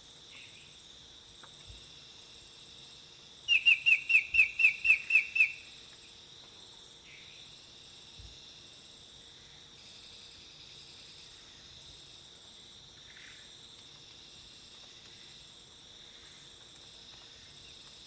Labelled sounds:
Black-headed Antbird (Percnostola rufifrons)
- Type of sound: song